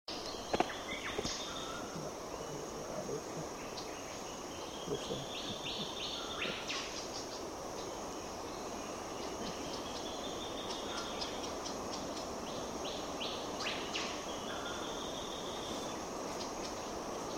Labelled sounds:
Buff-bellied Monarch (Neolalage banksiana)
- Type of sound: call
- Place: Loru, Espiritu Santo, Vanuatu
- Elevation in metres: 150
- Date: 2015-09-11 09:30